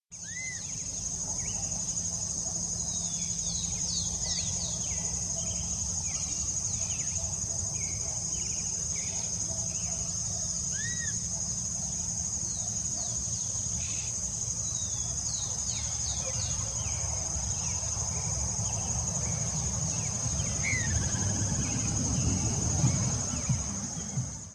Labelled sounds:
Swainson's Flycatcher (Myiarchus swainsoni)
- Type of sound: song
- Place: La Bolsa, Salto Department, Uruguay
- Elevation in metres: 90
- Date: 2017-01-20 20:00